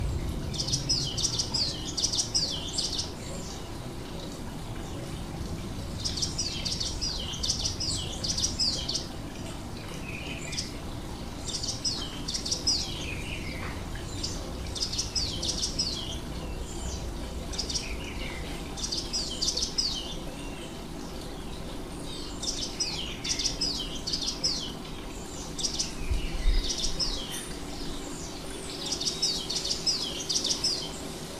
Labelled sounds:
Common Waxbill (Estrilda astrild)
- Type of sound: song
- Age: adult
- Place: Reserva do Setor Sítio de Recreio Caraíbas-Goiânia, Goiás, Brazil
- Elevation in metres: 750
- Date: 2023-12-29 10:21
- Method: in the hand